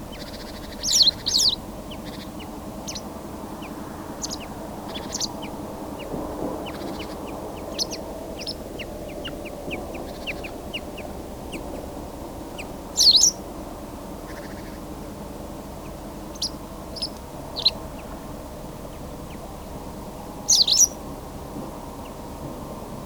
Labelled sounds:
White Wagtail (Motacilla alba)